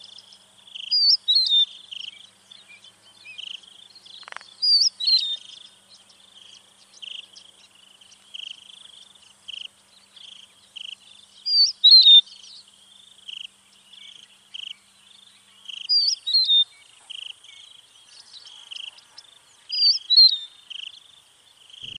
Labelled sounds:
Rufous-naped Lark (Mirafra africana)
- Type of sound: song